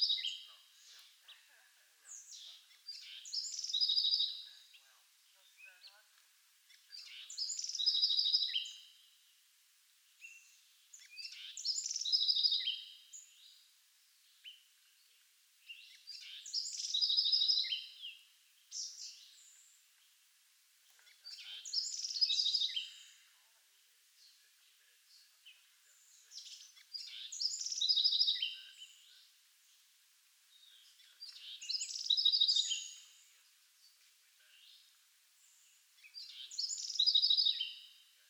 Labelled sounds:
House Wren (Troglodytes aedon)
- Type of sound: song